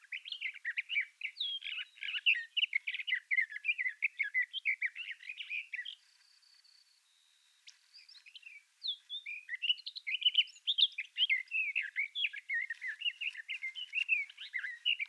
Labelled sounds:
Sage Thrasher (Oreoscoptes montanus)
- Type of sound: song